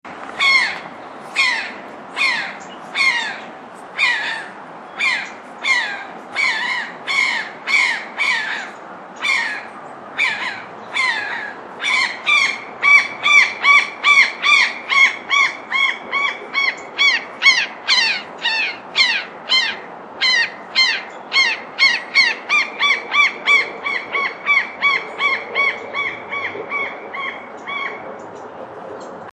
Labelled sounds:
Brown Jay (Psilorhinus morio)
- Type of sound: call
- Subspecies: morio
- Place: Santa Engracia, Tamaulipas, Mexico
- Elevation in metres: 245
- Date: 2005-12-20 08:30